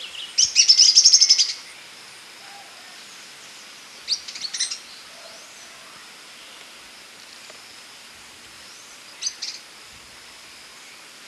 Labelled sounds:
Alagoas Tyrannulet (Phylloscartes ceciliae)